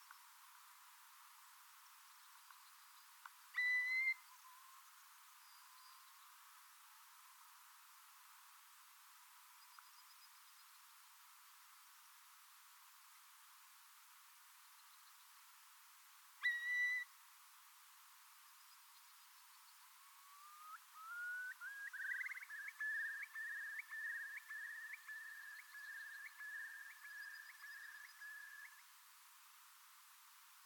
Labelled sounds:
Eurasian Curlew (Numenius arquata)